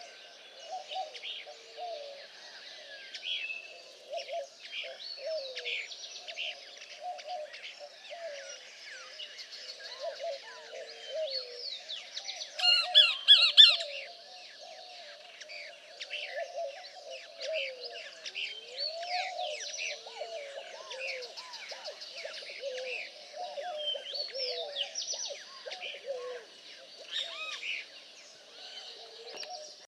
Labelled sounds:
Cassin's Kingbird (Tyrannus vociferans)
- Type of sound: call